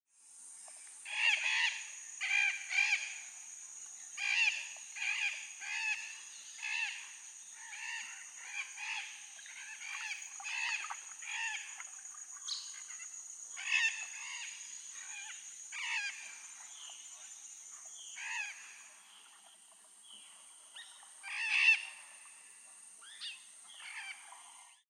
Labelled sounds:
Blue-headed Macaw (Primolius couloni)
- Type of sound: call
- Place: ARCC, Madre de Dios, Peru
- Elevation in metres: 240
- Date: 2013-03-01 16:09
- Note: Three individuals perched in a big tree overlooking an oxbow lake, possibly at a nesting site. Habitat: Evergreen lowland forest, terra firme, oxbow lake